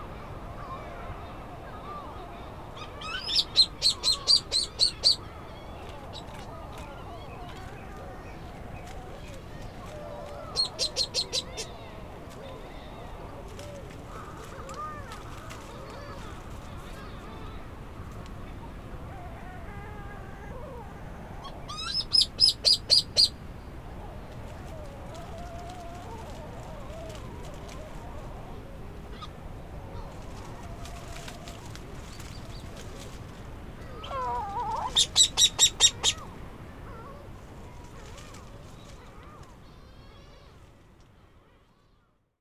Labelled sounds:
Black-winged Petrel (Pterodroma nigripennis)
- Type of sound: call